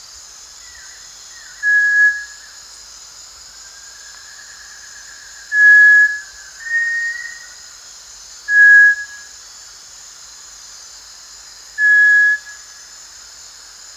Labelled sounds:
Cinereous Tinamou (Crypturellus cinereus)
- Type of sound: song